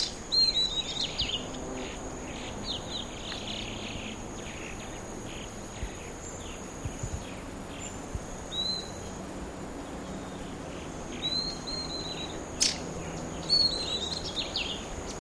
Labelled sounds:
Brown-capped Tyrannulet (Ornithion brunneicapillus)
- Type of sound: song